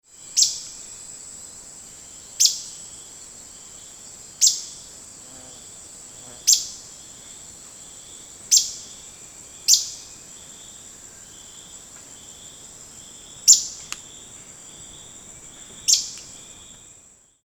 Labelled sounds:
Short-billed Leaftosser (Sclerurus rufigularis)
- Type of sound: call
- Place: French Guiana Roura, crique Nancibo, French Guiana
- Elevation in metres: 40
- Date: 2011-10-20